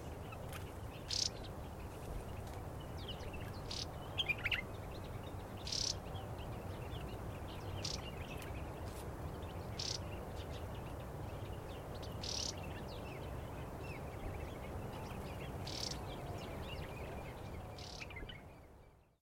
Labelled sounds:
Delicate Prinia (Prinia lepida)
- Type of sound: call